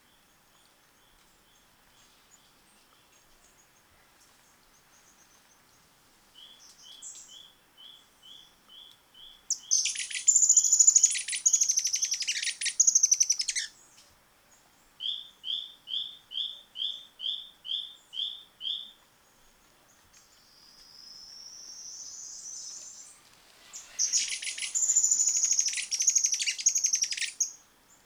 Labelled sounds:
Roraiman Flycatcher (Myiophobus roraimae)